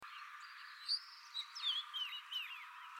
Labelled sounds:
Vermilion Cardinal (Cardinalis phoeniceus)
- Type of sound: song
- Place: Los Flamencos, Guajira, Colombia
- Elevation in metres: 0
- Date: 2008-02-03 06:30
- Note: Best I have